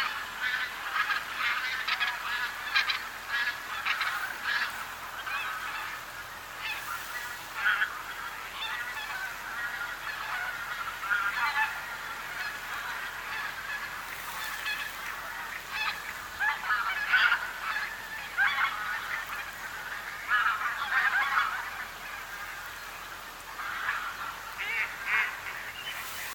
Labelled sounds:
Tundra Bean Goose (Anser serrirostris)
- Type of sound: flight call